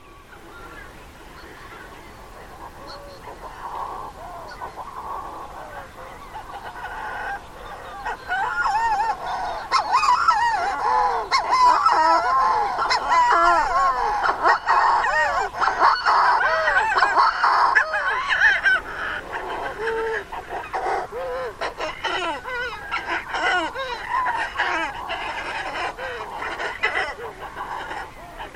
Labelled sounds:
Manx Shearwater (Puffinus puffinus)
- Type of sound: call, nocturnal flight call
- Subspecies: puffinus
- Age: adult
- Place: Lunga, Treshnish Isles, United Kingdom
- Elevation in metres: 40
- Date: 2022-06-30 01:30
- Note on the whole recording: None modified. Birds coming into burrows directly from the sea. Storm petrel singing from walls of abandoned building. Fairley calm night. Recorded with a Olympus WS-852 hand held recorder